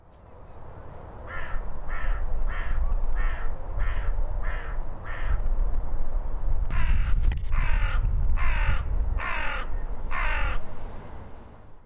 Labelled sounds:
Carrion Crow (Corvus corone)
- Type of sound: call
- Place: Musselburgh, East Lothian, Scotland, United Kingdom
- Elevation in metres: 10
- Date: 2016-02-21 15:30